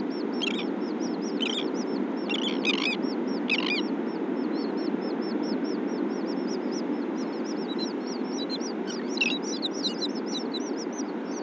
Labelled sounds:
Elegant Tern (Thalasseus elegans)